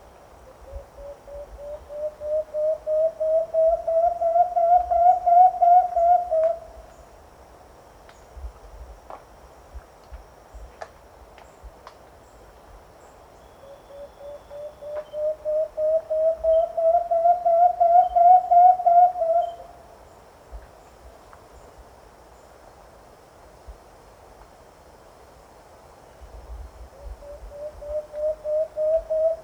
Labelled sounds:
Plain-backed Antpitta (Grallaria haplonota)
- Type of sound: song